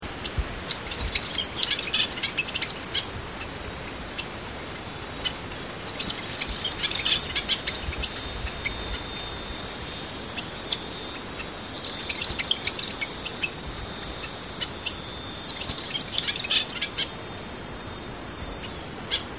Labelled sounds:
Golden-rumped Euphonia (Chlorophonia cyanocephala)
- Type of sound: call, song
- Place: Buena Vista, Santa Cruz, Bolivia
- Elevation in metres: 325
- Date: 1999-08-26 10:42
- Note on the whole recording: Subadult male. On the grounds of Robin Clark's Hotel Flora y Fauna